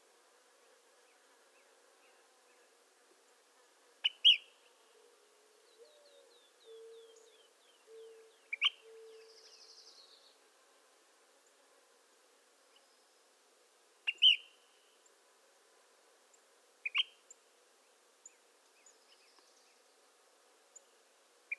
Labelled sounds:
Ash-throated Flycatcher (Myiarchus cinerascens)
- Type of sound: call